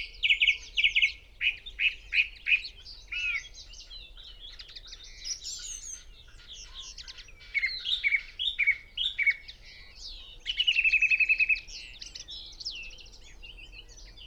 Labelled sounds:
Song Thrush (Turdus philomelos)
- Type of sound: song